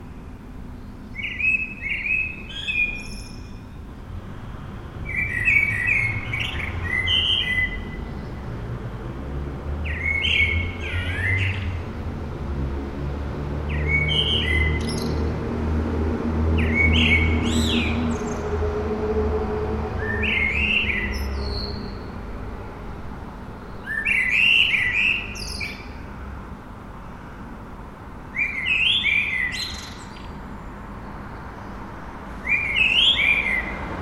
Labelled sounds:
Common Blackbird (Turdus merula)
- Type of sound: song
- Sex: male
- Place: Villeurbanne, Rhône, Auvergne-Rhône-Alpes, France
- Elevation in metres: 180
- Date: 2017-02-21 06:00
- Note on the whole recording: Recorded with Tascam recorder (internal mics). Normalized and converted from WAV to MP3 format. Extract of one-hour recording (in WAV 96kHZ/24bit). The blackbird is perched on a rooftop antenna. The recorder was placed in courtyard below. Part of same recording as XC356559